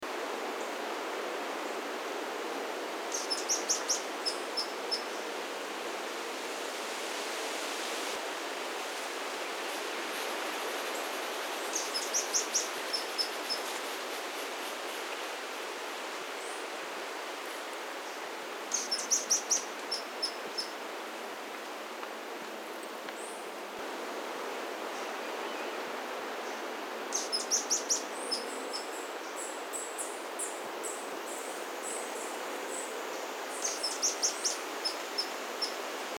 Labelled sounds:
Golden-tailed Sapphire (Chrysuronia oenone)
- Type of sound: song
- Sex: male
- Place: Along road Puerto Ocopa to Atalaya, Peru
- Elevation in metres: 1000
- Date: 2013-09-25 14:04
- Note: Singing in bare tree. High-pass filtered 300Hz, volume up